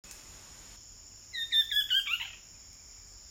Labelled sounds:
Buff-throated Foliage-gleaner (Automolus ochrolaemus)
- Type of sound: song
- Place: Centro de Investigación y Conservación de Río Los Amigos (CICRA), Peru
- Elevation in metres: 260
- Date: 2018-05-18 07:30